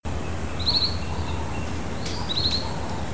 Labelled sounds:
Cape Canary (Serinus canicollis)
- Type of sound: flight call
- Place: Kastanjeberg, Stellenbosch, Cape Winelands, Western Cape, South Africa
- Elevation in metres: 260
- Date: 2016-01-12 08:00